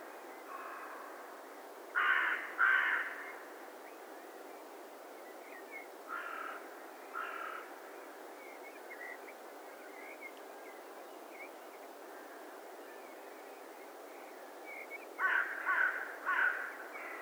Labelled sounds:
Carrion Crow (Corvus corone)
- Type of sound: call